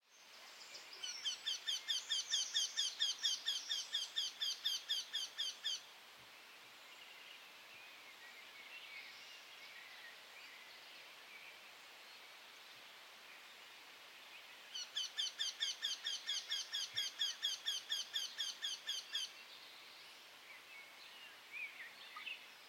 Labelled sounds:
Eurasian Wryneck (Jynx torquilla)
- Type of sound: song
- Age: adult
- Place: Santo Estêvão (near Chaves), Chaves, Vila Real, Portugal
- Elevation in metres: 360
- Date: 2021-06-15 18:00